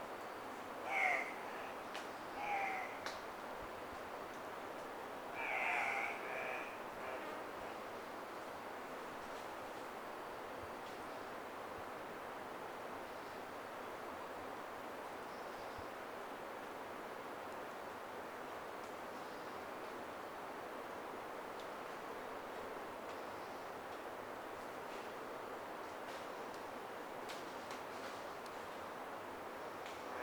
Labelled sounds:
Andean Cock-of-the-rock (Rupicola peruvianus)
- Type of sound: song